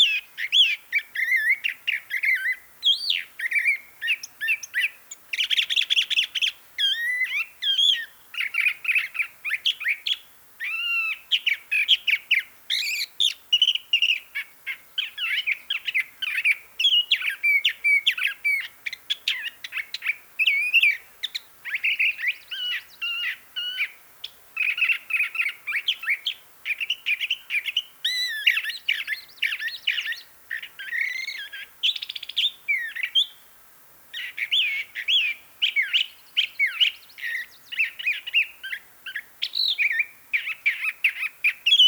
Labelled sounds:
Curve-billed Thrasher (Toxostoma curvirostre)
- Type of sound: song